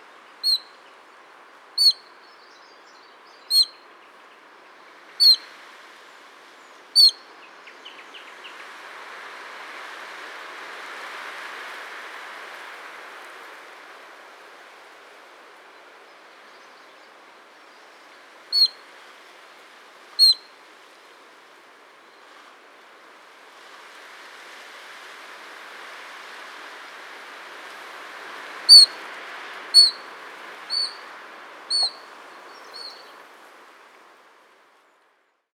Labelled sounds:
Madagascar Sparrowhawk (Accipiter madagascariensis)
- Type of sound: alarm call